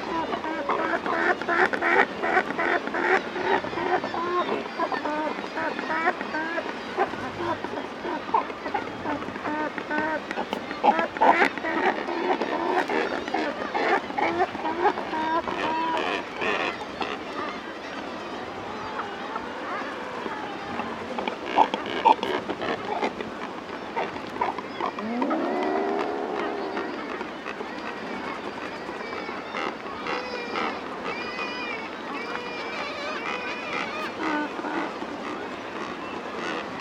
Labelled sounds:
European Shag (Gulosus aristotelis)
- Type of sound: call